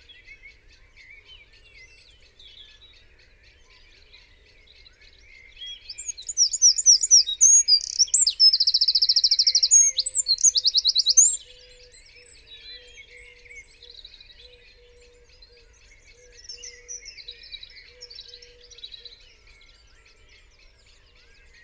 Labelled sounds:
Eurasian Wren (Troglodytes troglodytes)
- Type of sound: song